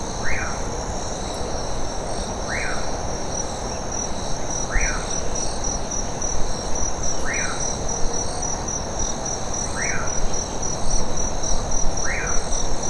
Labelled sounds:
Pauraque (Nyctidromus albicollis)
- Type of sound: song
- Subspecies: gilvus
- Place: Tocaima, Cundinamarca, Colombia
- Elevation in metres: 400
- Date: 2018-09-18 05:24